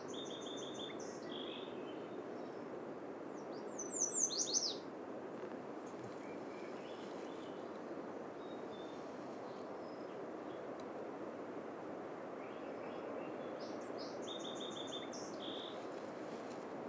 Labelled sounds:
American Redstart (Setophaga ruticilla)
- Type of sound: song